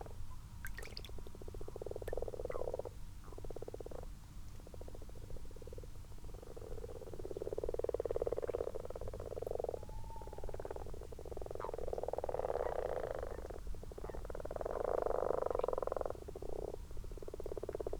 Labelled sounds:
Common Frog (Rana temporaria)
- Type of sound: advertisement call